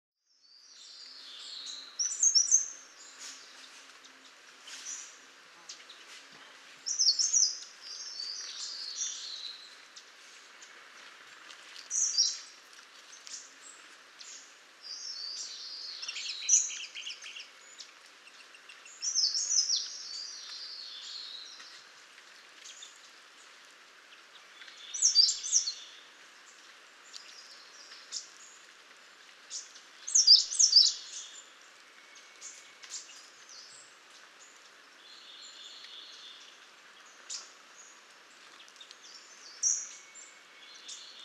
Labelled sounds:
Ashy-throated Warbler (Phylloscopus maculipennis)
- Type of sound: song
- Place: Eagle Nest pass area, Arrunachal Pradesh, India
- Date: 2018-03-31 10:00